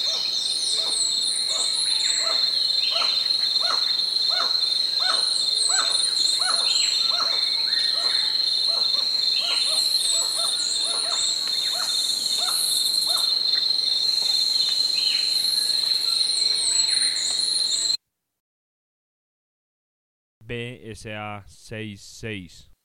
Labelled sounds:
Crimson-rumped Toucanet (Aulacorhynchus haematopygus)
- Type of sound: song